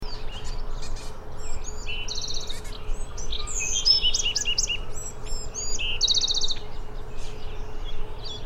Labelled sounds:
Bewick's Wren (Thryomanes bewickii)
- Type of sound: call, song
- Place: Swan Lake, Victoria, Vancouver Island, BC, Canada
- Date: 2013-03-31 08:33